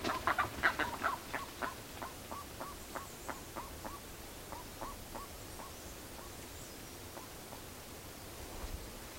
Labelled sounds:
Andean Guan (Penelope montagnii)
- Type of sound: call
- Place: PNN Chingaza, sector Palacio, Colombia
- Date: 2005-07-05 6:40